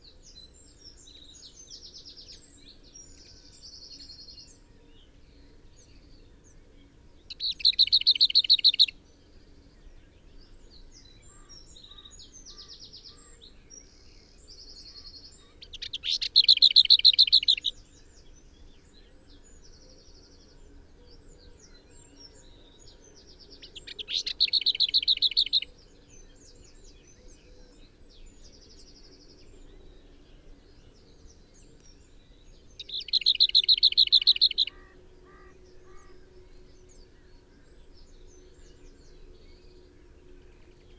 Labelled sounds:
Lesser Whitethroat (Curruca curruca)
- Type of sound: song